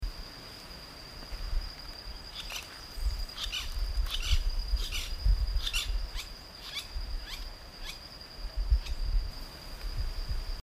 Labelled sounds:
Blond-crested Woodpecker (Celeus flavescens)
- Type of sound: song
- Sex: female, male
- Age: adult
- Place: Viçosa do Ceará, Ceará, Brazil
- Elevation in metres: 700
- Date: 2019-12-16 05:00